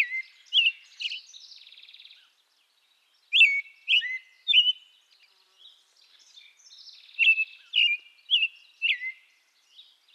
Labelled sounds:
American Robin (Turdus migratorius)
- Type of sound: song